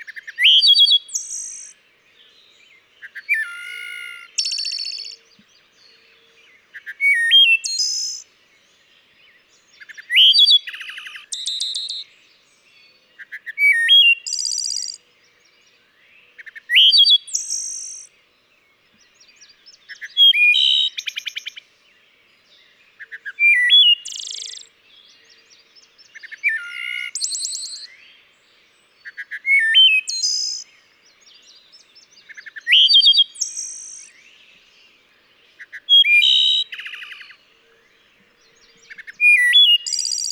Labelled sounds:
Wood Thrush (Hylocichla mustelina)
- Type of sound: dawn song